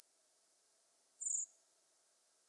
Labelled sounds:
Common Blackbird (Turdus merula)
- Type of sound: nocturnal flight call
- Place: Kudowa-Zdrój, Powiat kłodzki, Dolnośląskie, Poland
- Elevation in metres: 360
- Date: 2020-10-22 23:10